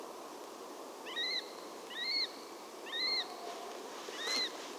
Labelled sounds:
Little Grebe (Tachybaptus ruficollis)
- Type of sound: flight call
- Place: Telpost Brobbelbies Zuid (Voorjaar) (near Uden), Landerd, Noord-Brabant, Netherlands
- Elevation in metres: 20
- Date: 2022-03-24 21:13